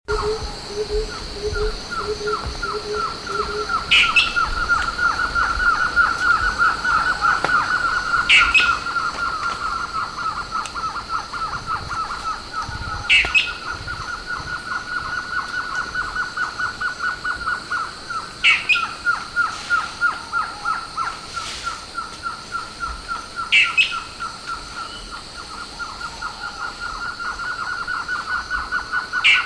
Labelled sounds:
Dwarf Tyrant-Manakin (Tyranneutes stolzmanni)
- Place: PNN Chiribiquete, cunaré- Amú, Colombia
- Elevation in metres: 350
- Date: 2001-01-02